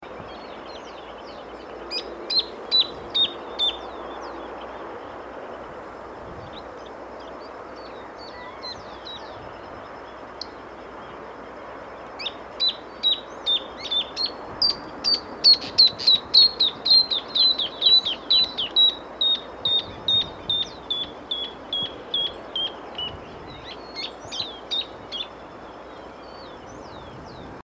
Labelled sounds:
Freckle-breasted Thornbird (Phacellodomus striaticollis)
- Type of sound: song
- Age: adult
- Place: Corredor do Pinheiro road, Cordões Litorâneos region, Rio Grande, Rio Grande do Sul, Brazil
- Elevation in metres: 10
- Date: 2019-11-22 17:00